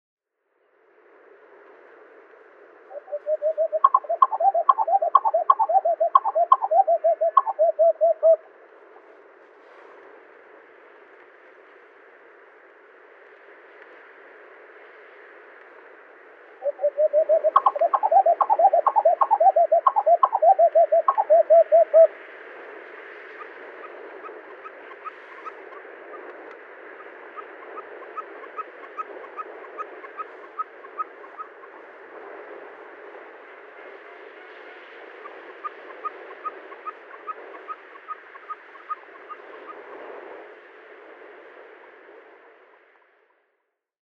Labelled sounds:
Least Seedsnipe (Thinocorus rumicivorus)
- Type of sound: song
- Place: Pali Aike road, San Gregorio region, XII región, Chile
- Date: 2018-12-12 15:00